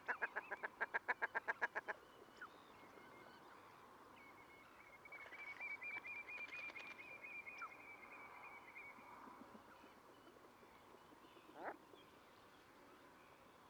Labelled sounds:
Common Shelduck (Tadorna tadorna)